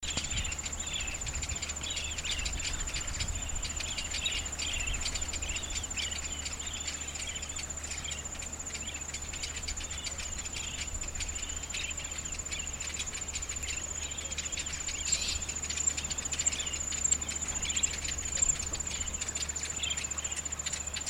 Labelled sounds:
White-throated Bee-eater (Merops albicollis)
- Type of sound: call, song
- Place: Buffalo Springs and Samburu Reserves, Isiolo, Kenya
- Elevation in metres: 850
- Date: 2015-04-04 18:30
- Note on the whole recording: Same as previous recording.Closure to flock. More than 40 birds flying around roosting tree